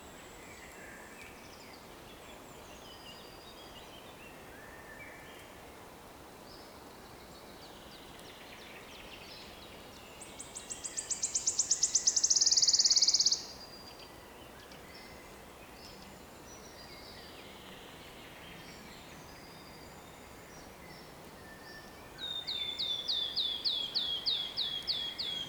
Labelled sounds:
Wood Warbler (Phylloscopus sibilatrix)
- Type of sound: song